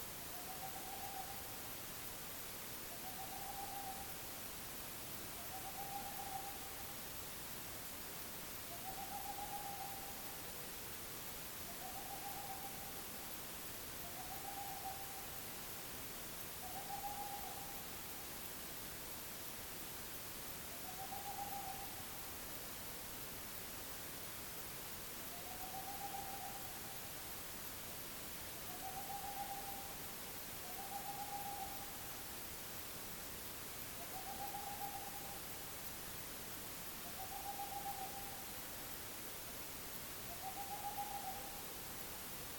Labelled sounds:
Boreal Owl (Aegolius funereus)